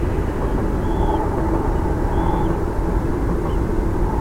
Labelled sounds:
Dunlin (Calidris alpina)
- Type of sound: nocturnal flight call
- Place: Pinneberg (near Elmshorn), Schleswig-Holstein, Germany
- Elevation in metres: 10
- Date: 2019-09-14 01:00